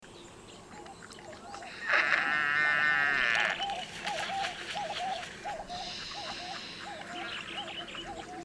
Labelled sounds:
Rüppell's Vulture (Gyps rueppelli)
- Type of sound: call
- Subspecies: rueppelli
- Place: Gambela, Dembidolo Road, Ethiopia
- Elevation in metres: 550
- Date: 2014-12-17 10:20
- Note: one call and a quiet hiss from one of a group of this species on the ground in a small dump